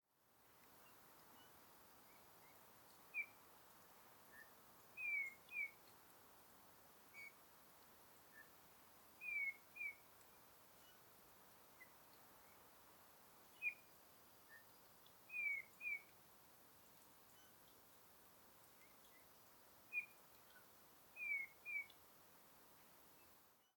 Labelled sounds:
Eurasian Bullfinch (Pyrrhula pyrrhula)
- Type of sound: song, subsong
- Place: Minde, Bergen, Vestland, Norway
- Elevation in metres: 90
- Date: 2021-04-24 16:00